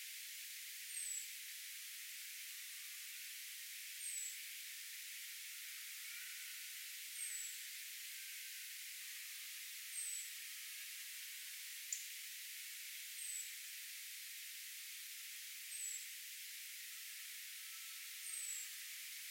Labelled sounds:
European Robin (Erithacus rubecula)
- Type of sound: alarm call, call
- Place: Stadtwald Augsburg, WEST OF LANGES GERÄUMT, Germany
- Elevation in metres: 500
- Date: 2015-08-12 09:30
- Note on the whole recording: "Schnickern & alarm call-'zee'" -- in mixed forest >> sound was trapped